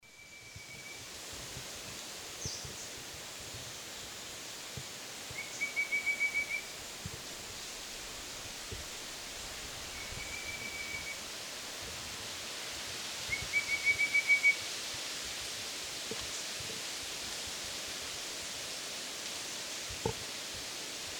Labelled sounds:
Rufous-capped Babbler (Cyanoderma ruficeps)
- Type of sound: song
- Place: Ho Tuyen Lam, Da Lat, Vietnam
- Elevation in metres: 1400
- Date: 2013-02-13 00:00